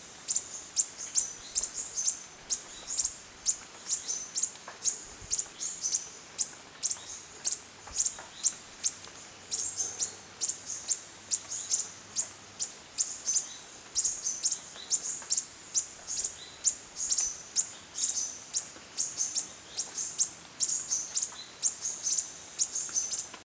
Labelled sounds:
Violet-tailed Sylph (Aglaiocercus coelestis)
- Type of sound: song